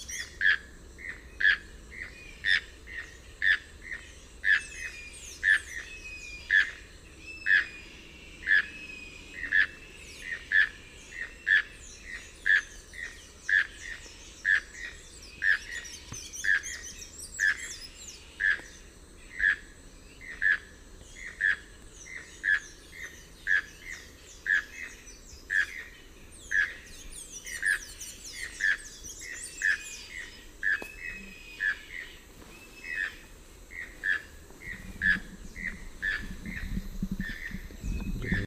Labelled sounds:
Channel-billed Toucan (Ramphastos vitellinus)
- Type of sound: song